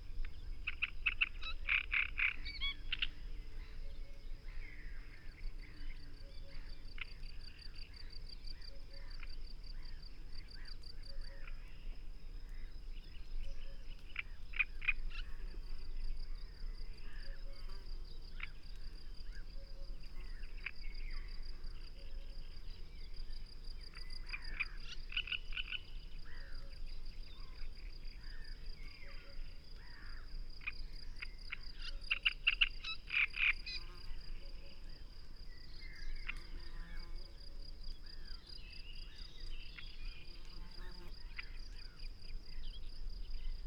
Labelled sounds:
Great Reed Warbler (Acrocephalus arundinaceus)
- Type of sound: song